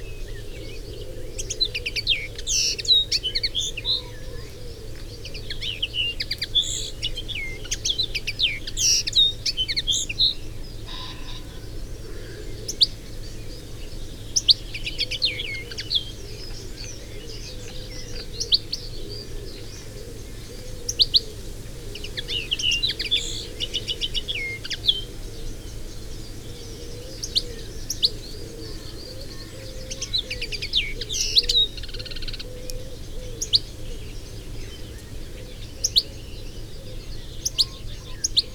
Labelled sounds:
Common Linnet (Linaria cannabina)
- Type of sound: song